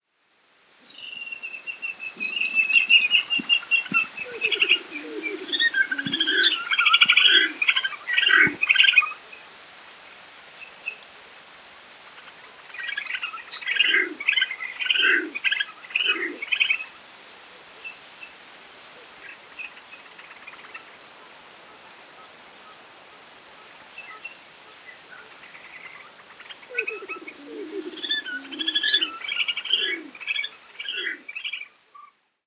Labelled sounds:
African Rail (Rallus caerulescens)
- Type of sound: call
- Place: Klerksdorp (near Stilfontein), Southern DC, North West, South Africa
- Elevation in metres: 1300
- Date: 2019-08-18 15:00
- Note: CFalling from thisk reed bed